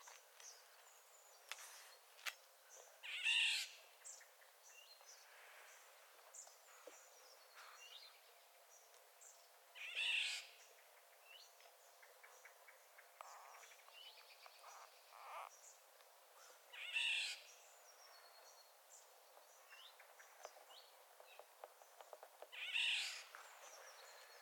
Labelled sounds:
Eurasian Golden Oriole (Oriolus oriolus)